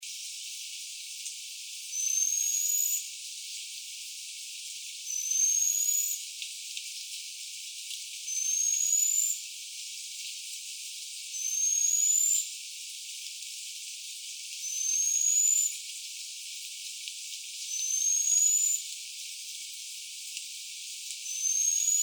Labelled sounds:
Black-streaked Puffbird (Malacoptila fulvogularis)
- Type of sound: song
- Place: Pendiente de la Malacoptila - Florencia, Caqueta, Colombia
- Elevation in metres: 1600
- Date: 2021-10-22 16:30